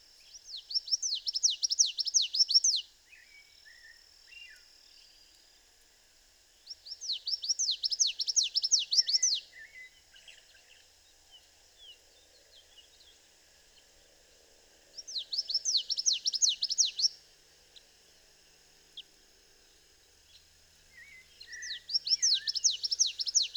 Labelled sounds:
Hooded Yellowthroat (Geothlypis nelsoni)
- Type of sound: song